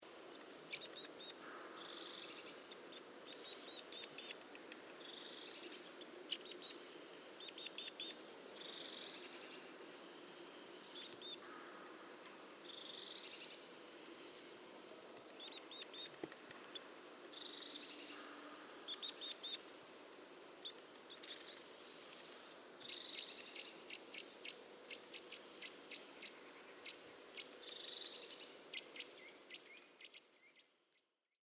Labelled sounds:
Eurasian Nuthatch (Sitta europaea)
- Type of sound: call
- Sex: male
- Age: adult
- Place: Stange, Hedmark, Norway
- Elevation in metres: 150
- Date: 2022-02-04 14:50